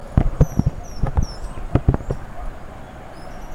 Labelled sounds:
Glittering-throated Emerald (Chionomesa fimbriata)
- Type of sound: call
- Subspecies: fluviatilis
- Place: "Mi Paradise", Yantzaza (Yanzatza), Yantzaza, Provincia de Zamora Chinchipe, Ecuador
- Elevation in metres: 900
- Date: 2020-01-28 16:06